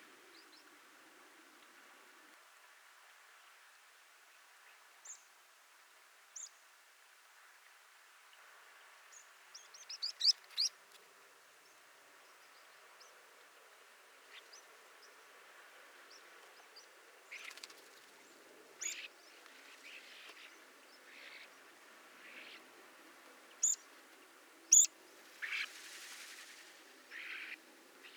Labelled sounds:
European Rock Pipit (Anthus petrosus)